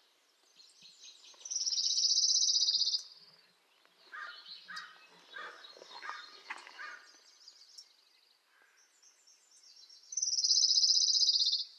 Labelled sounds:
Orange-crowned Warbler (Leiothlypis celata)
- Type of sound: song